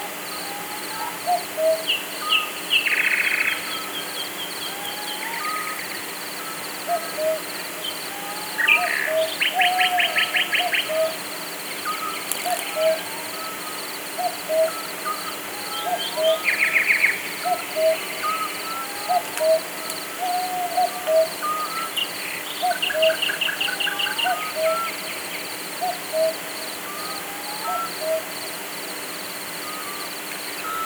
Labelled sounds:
Common Cuckoo (Cuculus canorus)